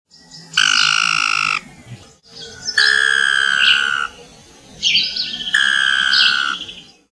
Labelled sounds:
Northern Bentbill (Oncostoma cinereigulare)
- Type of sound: song
- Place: Santa Rosa National Park, Costa Rica
- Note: fast trill, length varies